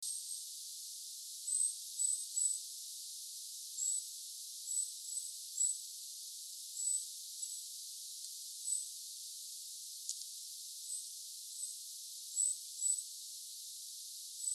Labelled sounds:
Goldcrest (Regulus regulus)
- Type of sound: call
- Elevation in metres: 500
- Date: 2016-10-29 16:00
- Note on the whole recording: "frightening call" -- in mixed forest - sound was trapped